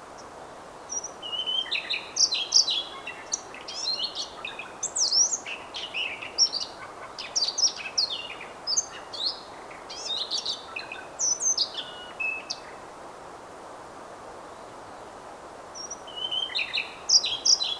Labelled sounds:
Siberian Rubythroat (Calliope calliope)
- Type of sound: song